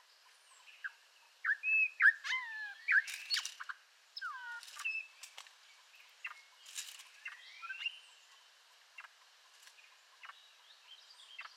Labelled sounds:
Blue Mockingbird (Melanotis caerulescens)